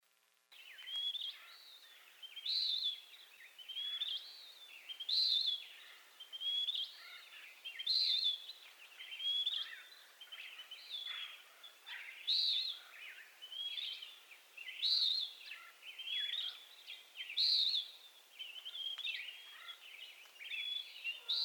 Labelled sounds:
Western Wood Pewee (Contopus sordidulus)
- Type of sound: dawn song
- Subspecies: veliei
- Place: Santa Ana River Valley, San Bernardino Mountains, United States
- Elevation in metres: 2000
- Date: 2001-06-04 05:10
- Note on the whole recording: 1st recording of two of this bird